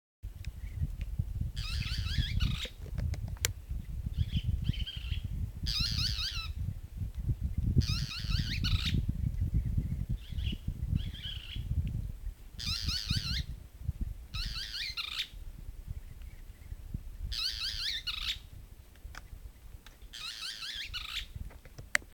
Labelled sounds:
Boat-billed Flycatcher (Megarynchus pitangua)
- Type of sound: song
- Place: Caatinga da Serra Alta - Mata grande - Alagoas - Brasil, Brazil
- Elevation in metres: 400
- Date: 2012-07-21